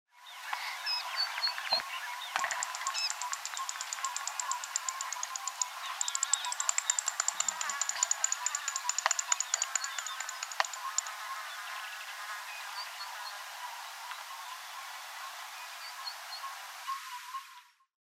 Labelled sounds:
Wing-snapping Cisticola (Cisticola ayresii)
- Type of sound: song
- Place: Kalwelwa area, Mwinilunga, North-Western province, Zambia
- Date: 2019-09-21 08:00